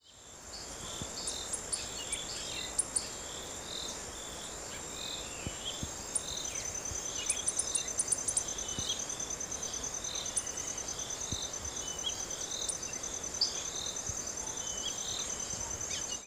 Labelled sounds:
Shining Honeycreeper (Cyanerpes lucidus)
- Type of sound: song
- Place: Esquipulas, Quepos. Puntarenas, Costa Rica
- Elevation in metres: 260
- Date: 2019-07-04 15:30